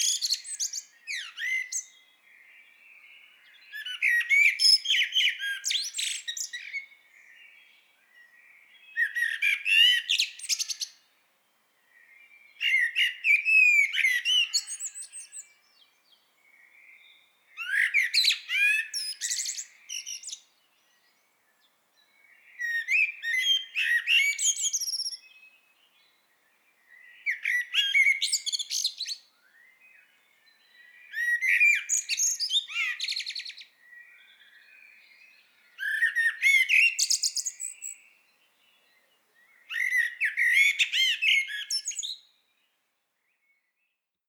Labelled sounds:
Common Blackbird (Turdus merula)
- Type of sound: song